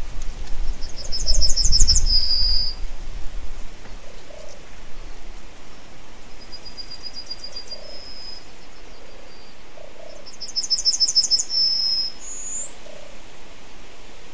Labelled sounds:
Yellowhammer (Emberiza citrinella)
- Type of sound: song